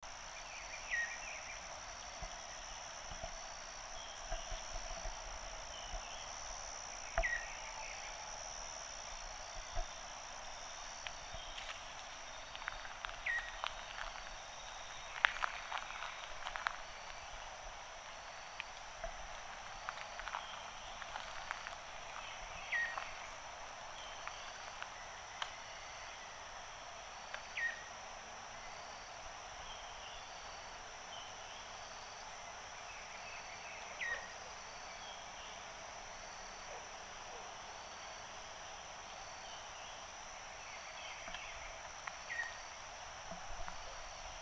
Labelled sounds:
Large-headed Flatbill (Ramphotrigon megacephalum)
- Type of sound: call
- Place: Morro da Turquia, Pomerode, Santa Catarina, Brazil
- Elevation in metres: 400
- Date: 2010-01-02 8:00